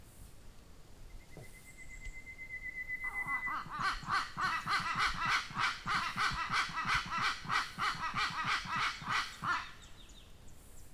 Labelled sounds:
Invisible Rail (Habroptila wallacii)
- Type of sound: call, drumming
- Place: Wasile, East Halmahera Regency, North Maluku, Indonesia
- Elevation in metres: 650
- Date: 2019-06-28 12:30
- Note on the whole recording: Bird in pair, 5 meter distance, below bush vegetation in clear ground, close to small stream. clear sky with 27-28 degree celsius. Bird notice when make sound "Dum... Crakkk" similar to frog call